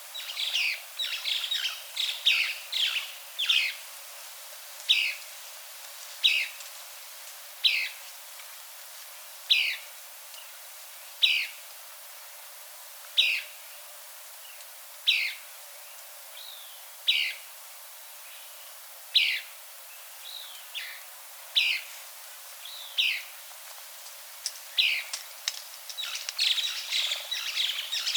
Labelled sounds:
Belted Flycatcher (Xenotriccus callizonus)
- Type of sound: call